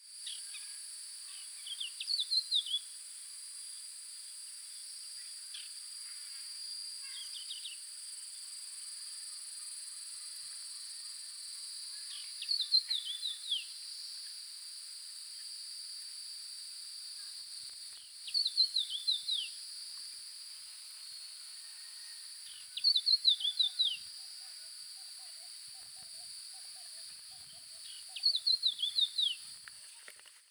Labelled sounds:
Northern Crombec (Sylvietta brachyura)
- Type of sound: song
- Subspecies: brachyura
- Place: Réserve Naturelle Communautaire de Dindefelo, Kédougou, Senegal
- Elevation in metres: 240
- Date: 2018-02-26 15:00